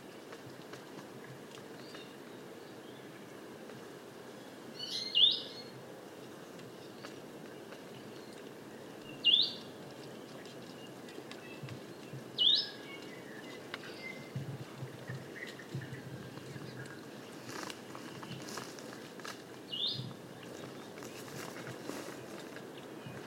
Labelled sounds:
Hawaii Amakihi (Chlorodrepanis virens)
- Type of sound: call